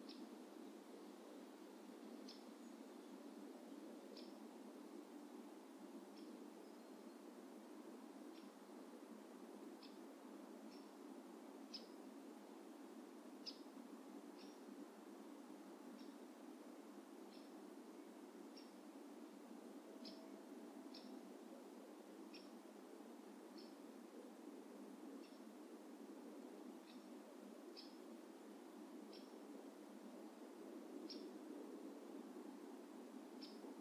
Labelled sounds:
Great Spotted Woodpecker (Dendrocopos major)
- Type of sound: alarm call